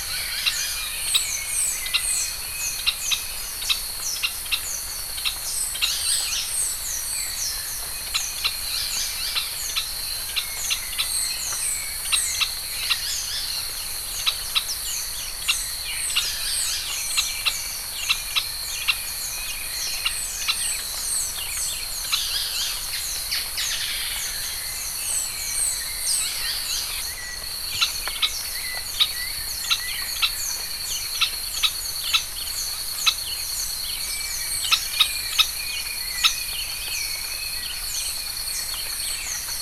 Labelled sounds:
Striated Softtail (Thripophaga macroura)
- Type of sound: call